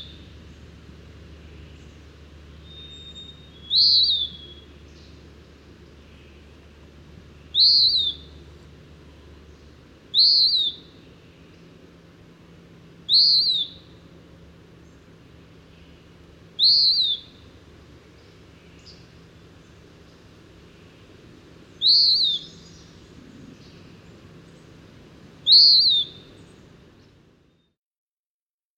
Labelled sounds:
Western Wood Pewee (Contopus sordidulus)
- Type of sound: song